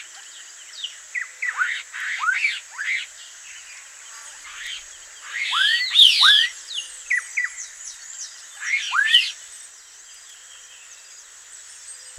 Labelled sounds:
Black-capped Donacobius (Donacobius atricapilla)